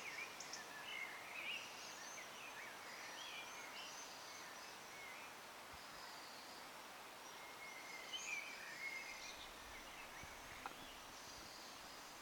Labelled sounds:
Common Swift (Apus apus)